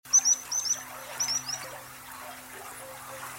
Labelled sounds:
Common Sandpiper (Actitis hypoleucos)
- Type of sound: call
- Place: Paul de Lagos, Lagos, Faro, Portugal
- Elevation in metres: 30
- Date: 2022-08-24 11:39